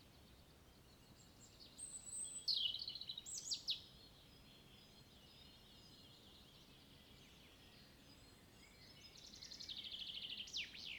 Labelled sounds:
European Robin (Erithacus rubecula)
- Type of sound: song